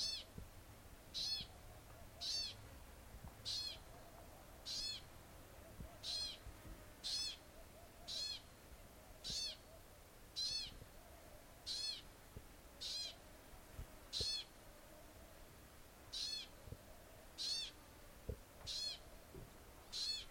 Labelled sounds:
Nile Valley Sunbird (Hedydipna metallica)